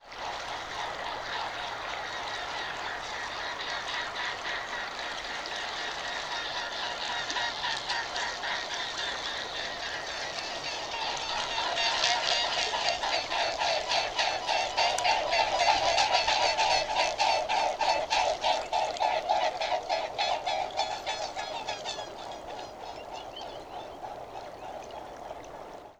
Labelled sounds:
Mute Swan (Cygnus olor)
- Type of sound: wing beats
- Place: Blågrundsudden, Umeå, Västerbottens län, Sweden
- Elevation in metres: 0
- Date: 2019-10-14 10:30